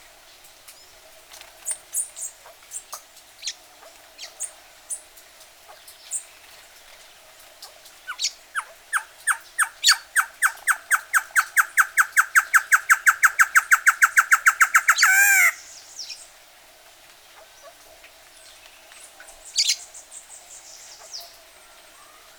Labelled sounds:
Great Antshrike (Taraba major)
- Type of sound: song